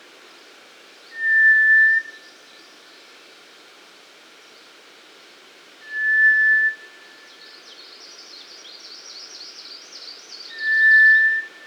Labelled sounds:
White's Thrush (Zoothera aurea)
- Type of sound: song
- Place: Irkutsky District, Irkutskaya oblast, Russian Federation
- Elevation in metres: 550
- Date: 2019-06-18 05:00